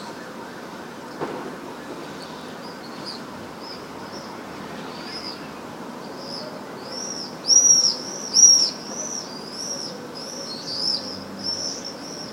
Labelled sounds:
Common Swift (Apus apus)
- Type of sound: call